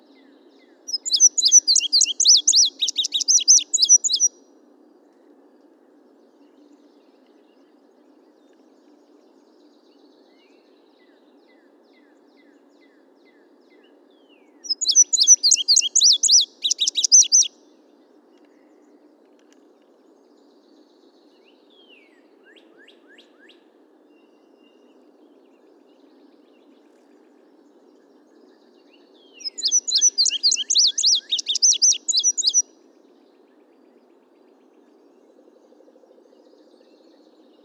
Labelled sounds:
Indigo Bunting (Passerina cyanea)
- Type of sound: song
- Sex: male
- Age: adult
- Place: Hyland Lake Park Reserve - Recreation Area (near Bloomington), Hennepin County, Minnesota, United States
- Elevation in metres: 260
- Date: 2023-06-19 06:00